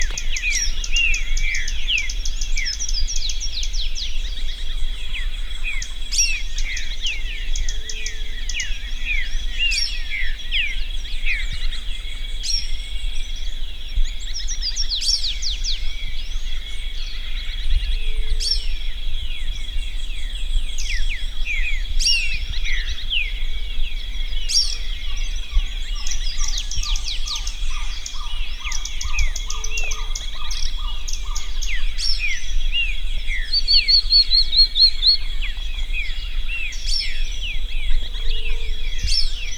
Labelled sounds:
Green-winged Saltator (Saltator similis)
- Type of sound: song
- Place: Bandeira, Minas Gerais, Brazil
- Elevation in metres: 400
- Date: 2016-09-19 05:30